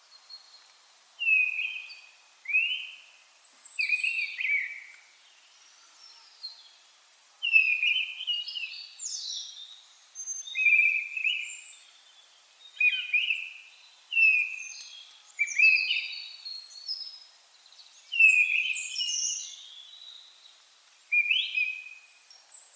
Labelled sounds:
Mistle Thrush (Turdus viscivorus)
- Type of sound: call, flight call, song
- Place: PP das Lagoas de Bertiandos, Ponte de Lima, Viana do Castelo, Portugal
- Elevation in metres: 10
- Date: 2023-03-19 18:20